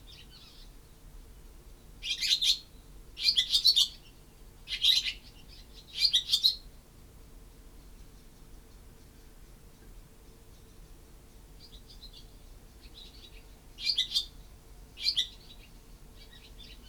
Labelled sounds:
Barn Swallow (Hirundo rustica)
- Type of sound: call